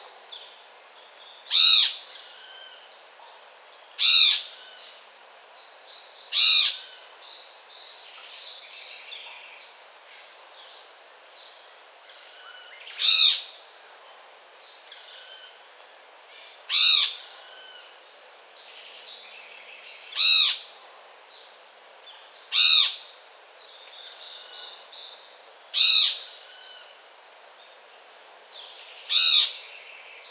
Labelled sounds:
Chestnut-backed Antbird (Poliocrania exsul)
- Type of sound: call
- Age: adult
- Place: Tranquilo Bay, Bocas del Toro, Panama
- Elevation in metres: 10
- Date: 2022-11-30 06:30